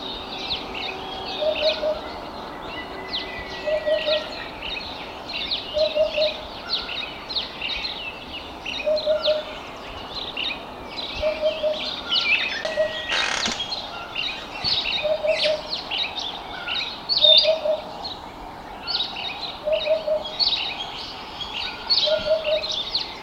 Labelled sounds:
African Hoopoe (Upupa africana)
- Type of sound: call